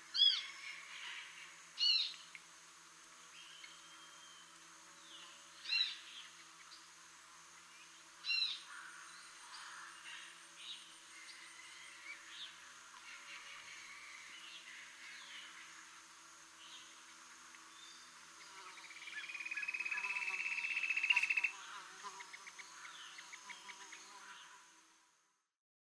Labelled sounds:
Amazonian Streaked Antwren (Myrmotherula multostriata)
- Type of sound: call